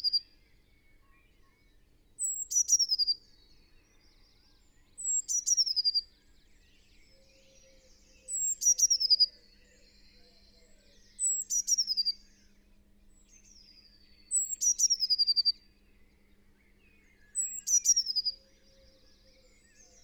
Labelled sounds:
Eurasian Blue Tit (Cyanistes caeruleus)
- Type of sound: song